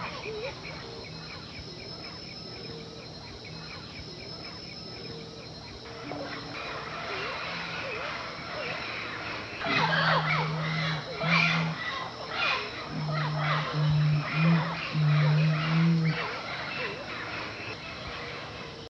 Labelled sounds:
Bare-faced Curassow (Crax fasciolata)
- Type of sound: song